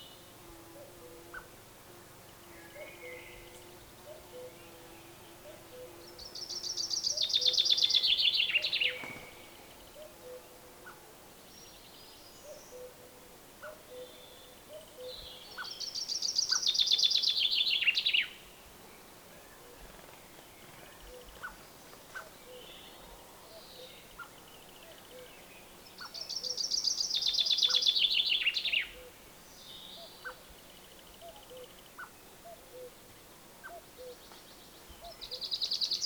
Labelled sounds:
Common Chaffinch (Fringilla coelebs)
- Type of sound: song